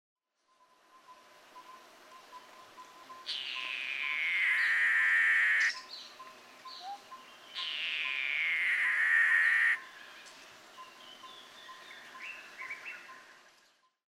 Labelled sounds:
Black-fronted Bushshrike (Chlorophoneus nigrifrons)